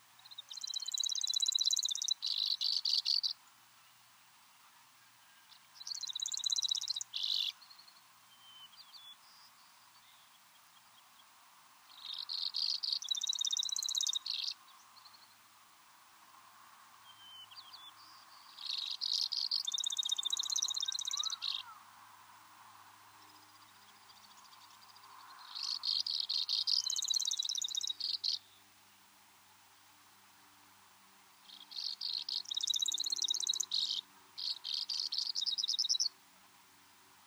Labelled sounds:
Brewer's Sparrow (Spizella breweri)
- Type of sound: song